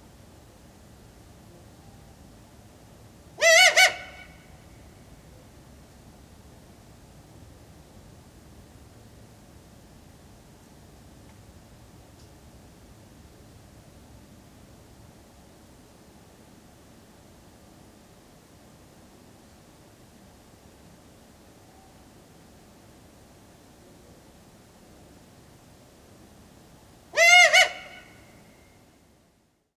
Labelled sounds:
Eurasian Eagle-Owl (Bubo bubo)